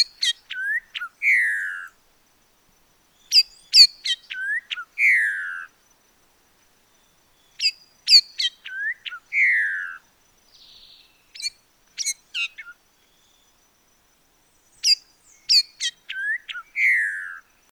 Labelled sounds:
Blue-grey Saltator (Saltator coerulescens)
- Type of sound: song